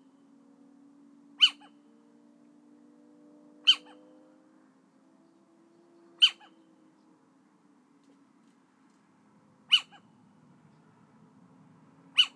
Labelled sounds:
Little Owl (Athene noctua)